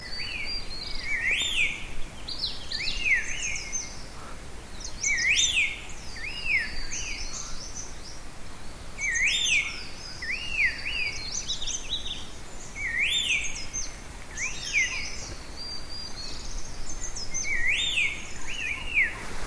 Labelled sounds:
Chestnut-crowned Laughingthrush (Trochalopteron erythrocephalum)
- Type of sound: song
- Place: Gairibas, Singalila National Park, West Bengal, India., India
- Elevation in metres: 2700
- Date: 2014-03-28 09:00
- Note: Calling from the slope of a densely forested mountain. But didn't get a chance to see any of the birds. Original sound has been amplified on audacity. High-res version available for research